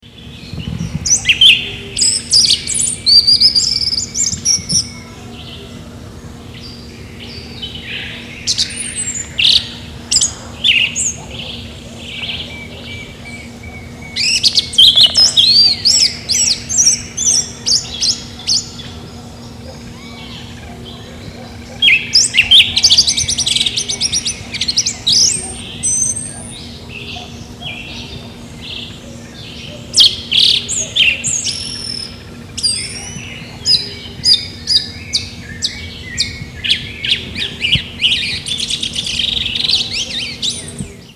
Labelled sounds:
Yellow-legged Thrush (Turdus flavipes)
- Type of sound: song
- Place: Serra da Cantareira State Park. São Paulo, Brazil
- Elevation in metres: 900
- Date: 2004-04-30